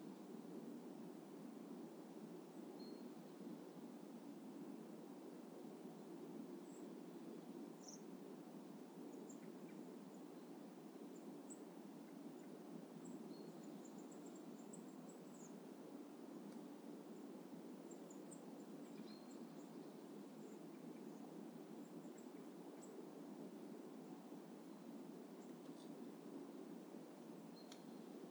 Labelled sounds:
Marsh Tit (Poecile palustris)
- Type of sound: call